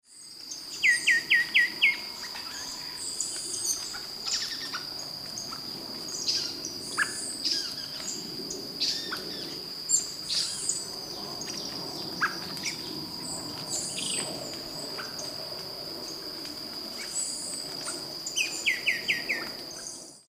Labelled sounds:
White-winged Becard (Pachyramphus polychopterus)
- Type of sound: song
- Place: São José dos Pinhais, São José dos Pinhais, Paraná, Brazil
- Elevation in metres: 900
- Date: 2015-03-09 08:30